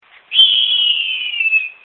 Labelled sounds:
Harpy Eagle (Harpia harpyja)
- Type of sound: song
- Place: São Miguel do Araguaia, Goiás., Brazil
- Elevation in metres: 320
- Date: 2008-01-02 06:45